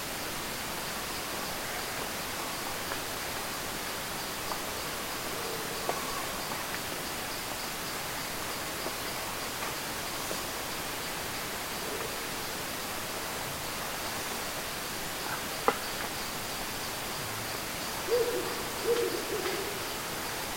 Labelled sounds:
African Wood Owl (Strix woodfordii)
- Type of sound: call